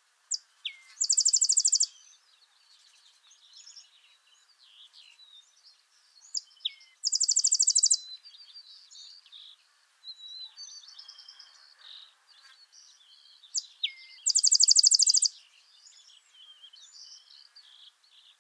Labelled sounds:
Rufous-winged Sparrow (Peucaea carpalis)
- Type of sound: song